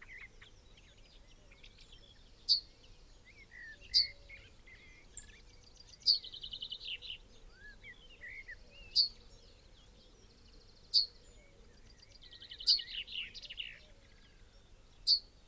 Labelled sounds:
Yellowhammer (Emberiza citrinella)